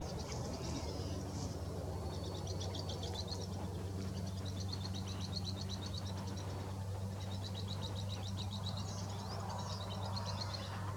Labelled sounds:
Scale-throated Earthcreeper (Upucerthia dumetaria)
- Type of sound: song
- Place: Las Lajas, Picunches, Neuquén, Argentina
- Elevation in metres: 700
- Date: 2018-03-06 13:30
- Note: Estancia la Porteña cercano al camino